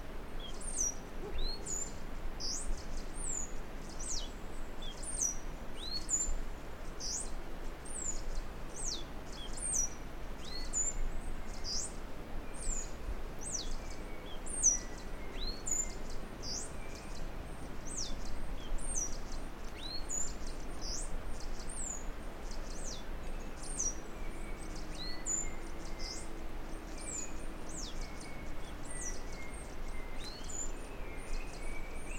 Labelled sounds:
Grey-browed Brushfinch (Arremon assimilis)
- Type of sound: song